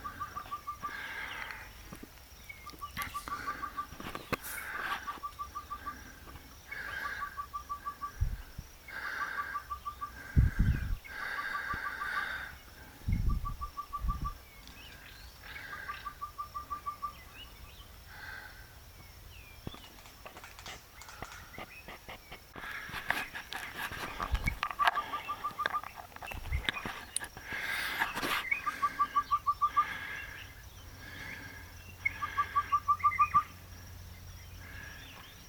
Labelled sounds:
Olive Bushshrike (Chlorophoneus olivaceus)
- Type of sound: song